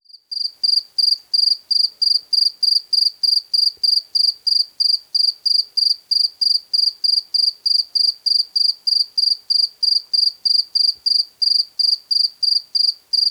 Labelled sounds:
Two-spotted Cricket (Gryllus bimaculatus)
- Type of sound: calling song
- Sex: male
- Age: adult
- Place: Cordes-sur-Ciel, Tarn, Occitanie, France
- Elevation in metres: 260
- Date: 2022-10-25 21:15
- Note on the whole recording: Same as XC757732. Needs confirmation! Singing from a courtyard. High-pass filtered. fr2 + pro mini parabolic + vxlr + em258 module